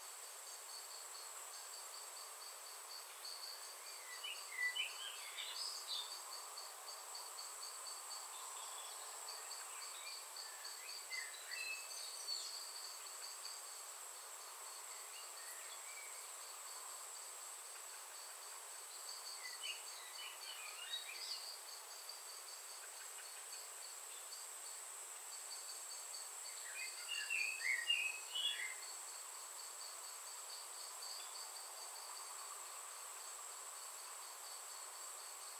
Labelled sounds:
Common Blackbird (Turdus merula)
- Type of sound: alarm call, call, song
- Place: Bobingen / Schwettinger -in Bayern, Germany
- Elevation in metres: 516
- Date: 2018-07-11